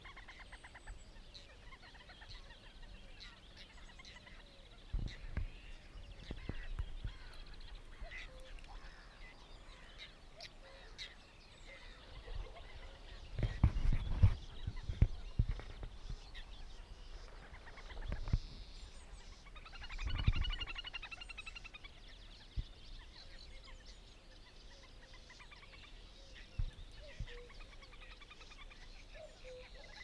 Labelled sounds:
Little Grebe (Tachybaptus ruficollis)
- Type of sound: call